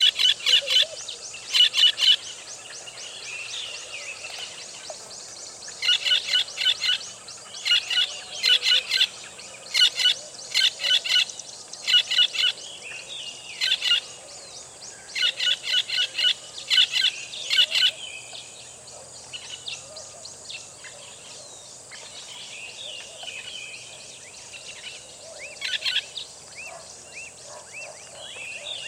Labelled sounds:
Red-billed Buffalo Weaver (Bubalornis niger)
- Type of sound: song
- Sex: male
- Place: Hoedspruit, South Africa
- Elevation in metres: 550
- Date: 2020-12-12 07:00
- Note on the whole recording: Male calling while displaying at nest